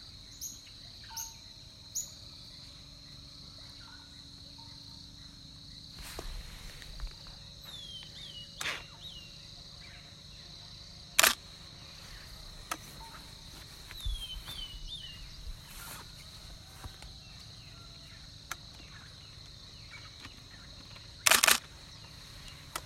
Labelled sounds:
Chestnut-crowned Becard (Pachyramphus castaneus)
- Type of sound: song